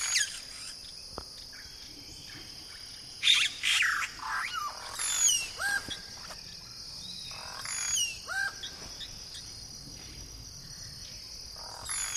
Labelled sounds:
Yellow-rumped Cacique (Cacicus cela)
- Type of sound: call